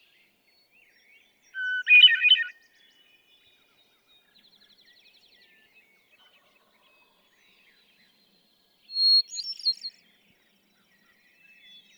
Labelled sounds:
Hermit Thrush (Catharus guttatus)
- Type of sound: song